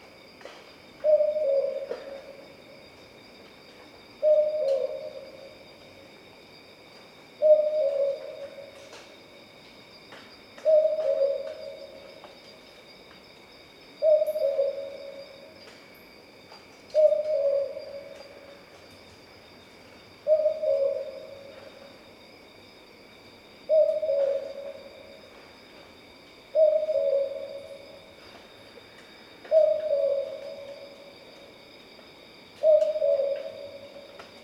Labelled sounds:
Australian Boobook (Ninox boobook)
- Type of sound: song